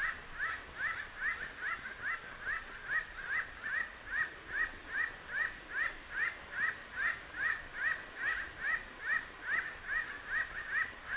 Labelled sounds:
Groove-billed Toucanet (Aulacorhynchus sulcatus)
- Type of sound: call